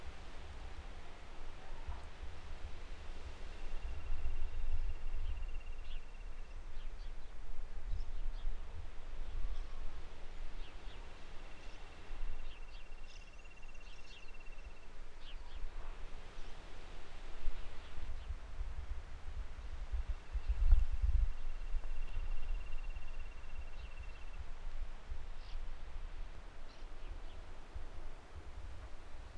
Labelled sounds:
Spotted Nothura (Nothura maculosa)
- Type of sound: song
- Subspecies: chacoensis
- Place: Neuhof 3, Presidente Hayes, Paraguay
- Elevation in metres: 120
- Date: 2016-08-29 13:55
- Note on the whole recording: Open field. Several birds calling in response to playback of Nothura maculosa recording XC319690